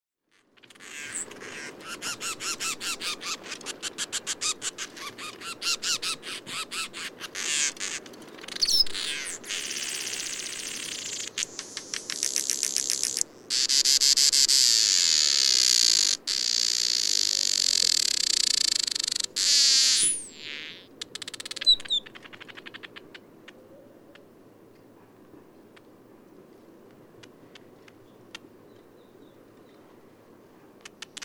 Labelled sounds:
Southern Masked Weaver (Ploceus velatus)
- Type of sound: song
- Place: Erongo Wilderness Lodge, Namibia
- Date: 2016-11-11 16:00